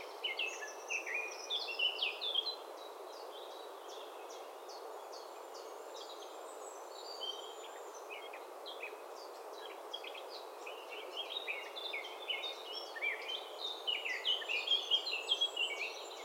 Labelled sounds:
Eurasian Blackcap (Sylvia atricapilla)
- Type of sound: song